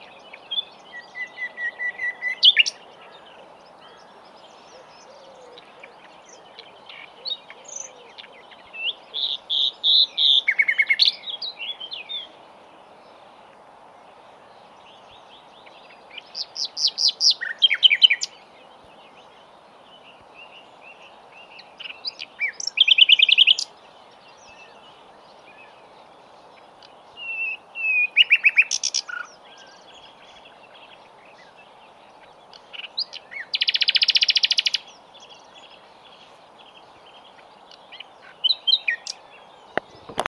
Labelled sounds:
Common Nightingale (Luscinia megarhynchos)
- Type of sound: song